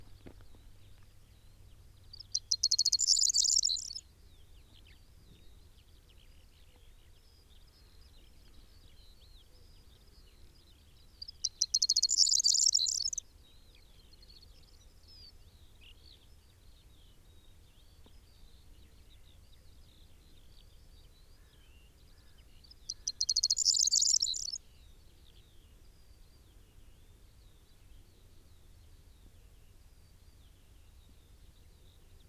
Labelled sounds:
Corn Bunting (Emberiza calandra)
- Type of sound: song
- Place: Ryedale District (near Helperthorpe), North Yorkshire, England, United Kingdom
- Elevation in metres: 90
- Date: 2014-06-26 06:13